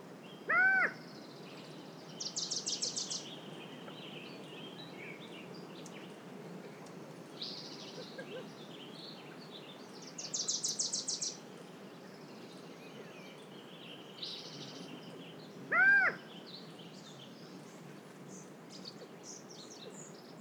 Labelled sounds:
California Quail (Callipepla californica)